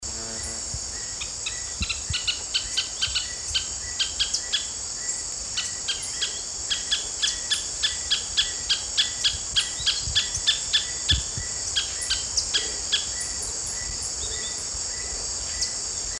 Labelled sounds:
Grey-capped Flycatcher (Myiozetetes granadensis)
- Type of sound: call
- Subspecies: obscurior
- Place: Pastaza: Canelos, Ecuador
- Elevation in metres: 500
- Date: 1996-09-20 16:00